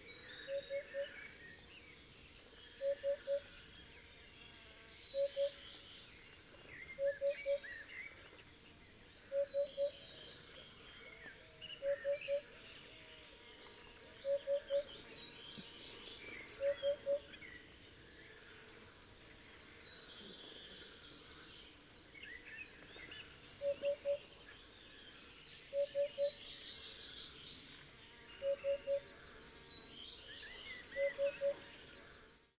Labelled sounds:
Eurasian Hoopoe (Upupa epops)
- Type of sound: song